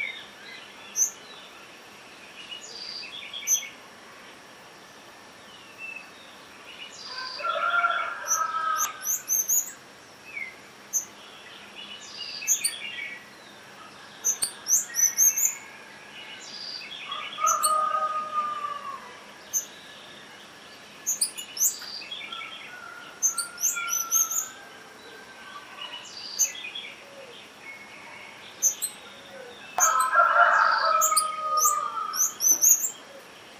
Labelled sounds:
Crowned Slaty Flycatcher (Griseotyrannus aurantioatrocristatus)
- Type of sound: song